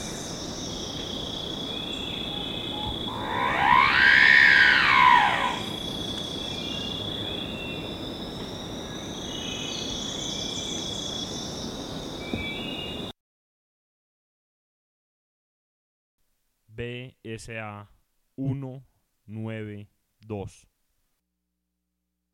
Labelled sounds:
Wattled Guan (Aburria aburri)
- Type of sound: song